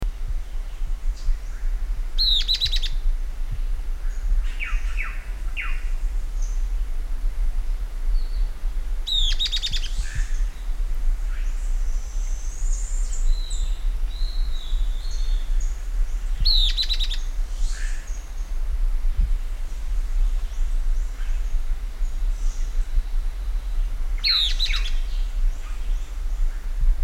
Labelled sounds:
Euler's Flycatcher (Lathrotriccus euleri)
- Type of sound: song
- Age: adult
- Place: Reserva Ecológica dos Petroleiros, Tinguá, Nova Iguaçu, RJ, Brazil
- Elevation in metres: 110
- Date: 2020-09-06 10:00